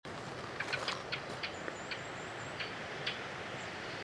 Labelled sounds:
Ring Ouzel (Turdus torquatus)
- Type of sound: alarm call, call
- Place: Great Britain, Highland Council, Scotland, United Kingdom
- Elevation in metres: 650
- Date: 2020-06-14 12:35